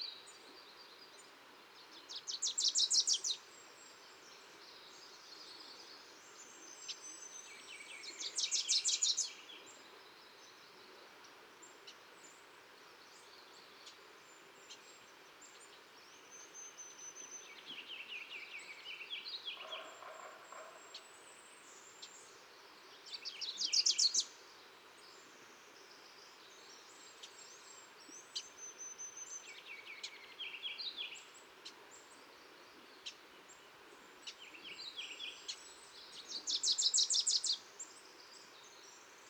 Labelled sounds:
Wilson's Warbler (Cardellina pusilla)
- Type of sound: song